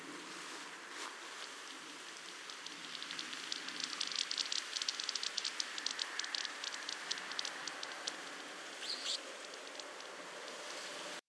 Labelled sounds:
Corn Bunting (Emberiza calandra)
- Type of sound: flight call
- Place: Mansfeld-Südharz (near Seegebiet Mansfelder Land), Sachsen-Anhalt, Germany
- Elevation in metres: 80
- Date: 2017-09-29 15:00
- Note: high pass filter at 1000 Hz, recorded with Sony PCM M10 + EM172 capsules + parabolic dish